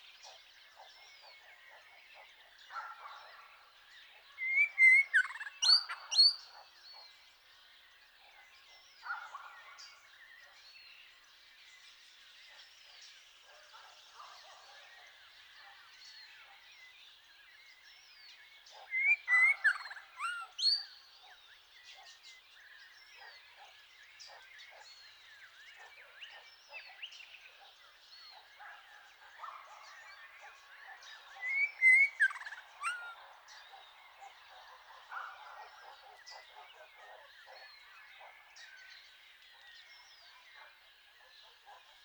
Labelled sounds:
Blue Mockingbird (Melanotis caerulescens)
- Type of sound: song